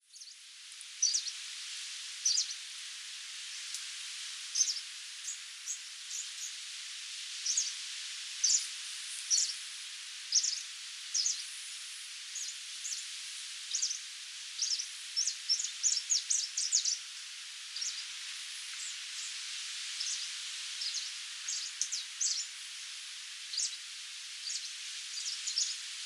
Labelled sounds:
Green Warbler (Phylloscopus nitidus)
- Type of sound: subsong
- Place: Miankaleh Wildlife Sanctuary, Mazandaran Province, Iran
- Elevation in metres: -20
- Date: 2019-04-24 12:00